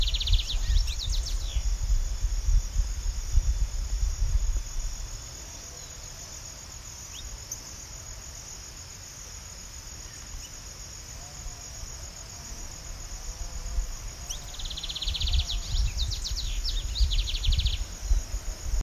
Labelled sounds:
Lined Seedeater (Sporophila lineola)
- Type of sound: song
- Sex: male
- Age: adult
- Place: Blumenau, Santa Catarina, Brazil
- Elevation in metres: 260
- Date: 2021-02-06 09:00